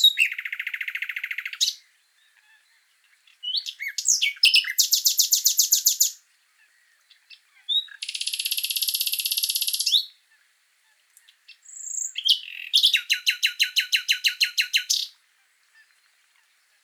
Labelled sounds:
Common Nightingale (Luscinia megarhynchos)
- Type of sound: song